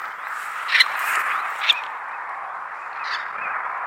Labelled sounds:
Common Snipe (Gallinago gallinago)
- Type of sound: flight call
- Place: Oberbipp, Wangen, Bern, Switzerland
- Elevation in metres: 460
- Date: 2015-04-05 07:35